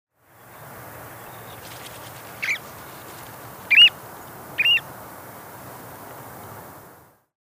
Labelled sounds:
Pacific Golden Plover (Pluvialis fulva)
- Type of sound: flight call
- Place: Tijuana Slough NWR, trail from south end of 5th street, Imperial Beach, California, United States
- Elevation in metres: 0
- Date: 2017-01-07 09:20
- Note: called at take-off, on short-grass field, recorded from close range, it was associated with about ten Black-bellied (Grey) Plovers